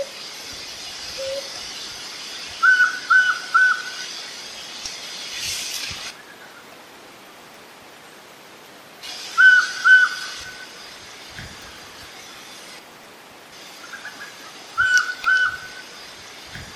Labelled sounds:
East Brazilian Pygmy Owl (Glaucidium minutissimum)
- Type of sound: song